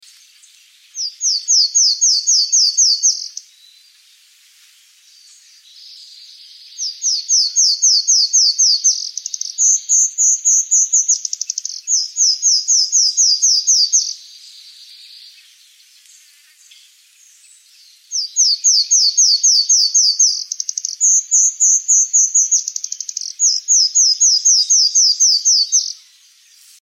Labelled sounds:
Stripe-throated Jery (Neomixis striatigula)
- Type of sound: call
- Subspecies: pallidior
- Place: Ifaty (Mossa park), ca 26 km N of Toliara, Toliara Prov., Madagascar
- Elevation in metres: 20
- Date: 2010-11-06 8:18